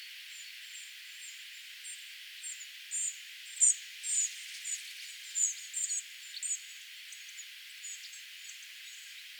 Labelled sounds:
Hawfinch (Coccothraustes coccothraustes)
- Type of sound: call
- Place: Baikal Ringing Station, Tankhoy, Irkutsk, Russian Federation
- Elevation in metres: 440
- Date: 2018-05-17 06:14